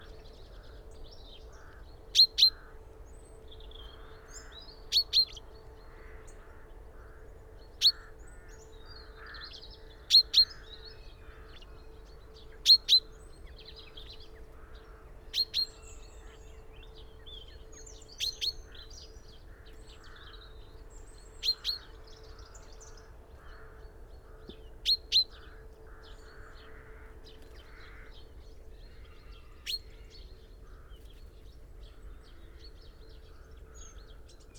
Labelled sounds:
Common Chaffinch (Fringilla coelebs)
- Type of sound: call
- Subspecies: coelebs
- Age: adult
- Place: Ryedale District, (near West Heslerton), North Yorkshire, England, United Kingdom
- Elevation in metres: 170
- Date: 2020-09-29 07:02